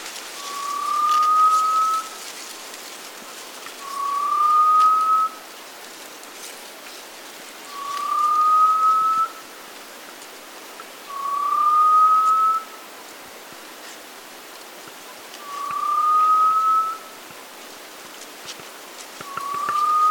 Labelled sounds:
Chestnut-breasted Partridge (Arborophila mandellii)
- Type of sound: song
- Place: Bompu Camp, Eaglenest, Arunachal Pradesh, India
- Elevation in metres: 1900
- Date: 2017-03-04 05:30